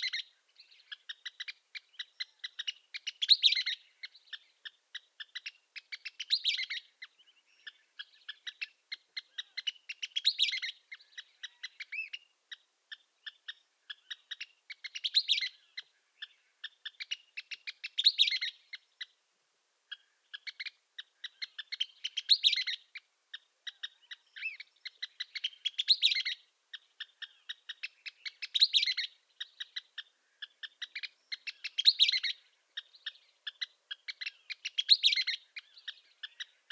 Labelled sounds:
Western Kingbird (Tyrannus verticalis)
- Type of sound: dawn song